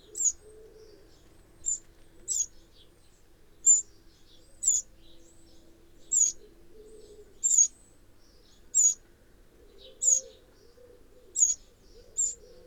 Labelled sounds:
Eurasian Wren (Troglodytes troglodytes)